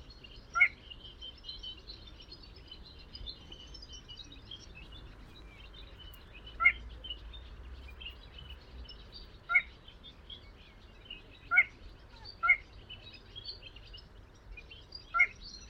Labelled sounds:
Little Crake (Zapornia parva)
- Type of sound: song